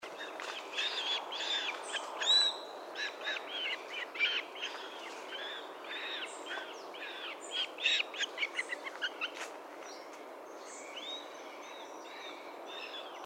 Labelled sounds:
Western Marsh Harrier (Circus aeruginosus)
- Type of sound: flight call
- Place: Estany d'Ivars-Vilasana, El Pla d'Urgell, Catalunya, Spain
- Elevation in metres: 240
- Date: 2018-11-10 09:30
- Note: Three individuals flying over the reedbed. Calls uttered when one of them is chasing another